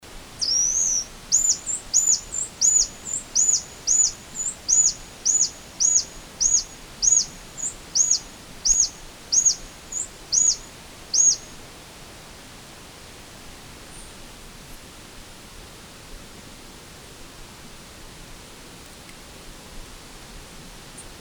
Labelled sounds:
Slaty-backed Chat-Tyrant (Ochthoeca cinnamomeiventris)
- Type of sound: song
- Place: Nono-Mindo Road, Pichincha, Ecuador
- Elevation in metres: 2300
- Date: 2010-10-10 08:00